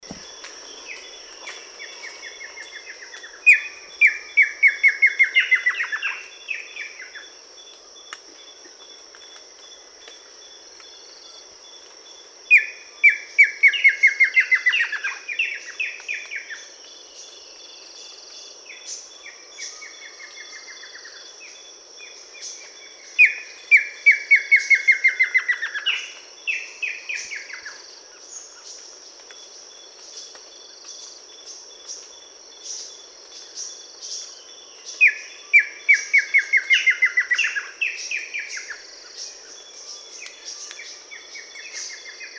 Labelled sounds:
White-lined Antbird (Myrmoborus lophotes)
- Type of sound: duet, song
- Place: Villa Carmen Research Station, Peru
- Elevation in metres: 500
- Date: 2018-05-26 06:23